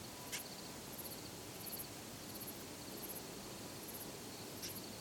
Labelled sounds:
Trumpeter Finch (Bucanetes githagineus)
- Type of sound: flight call, nocturnal flight call
- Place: Province de Boulemane, Fès-Meknès, Morocco
- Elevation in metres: 950
- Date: 2020-06-02 22:50